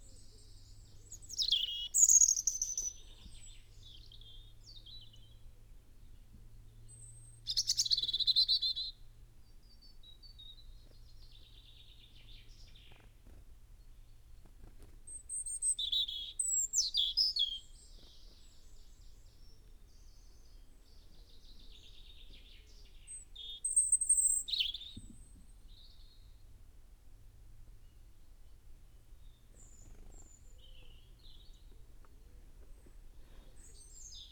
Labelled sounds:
European Robin (Erithacus rubecula)
- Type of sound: song